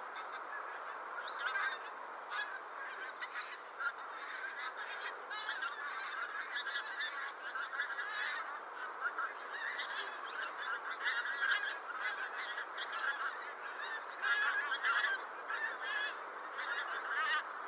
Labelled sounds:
Pink-footed Goose (Anser brachyrhynchus)
- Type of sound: nocturnal flight call